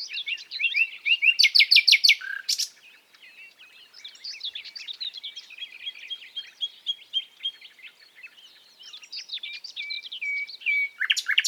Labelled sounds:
Common Nightingale (Luscinia megarhynchos)
- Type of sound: song